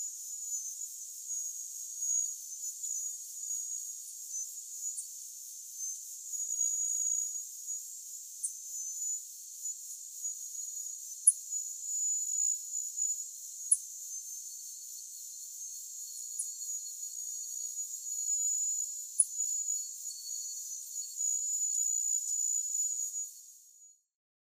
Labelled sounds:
Blue-necked Tanager (Stilpnia cyanicollis)
- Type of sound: call